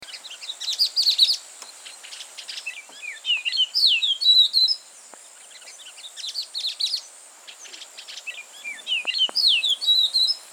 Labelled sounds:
Slender-billed Babbler (Argya longirostris)
- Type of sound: song
- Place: Kaziranga National Park, Assam, India
- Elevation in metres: 90
- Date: 2013-04-19 09:28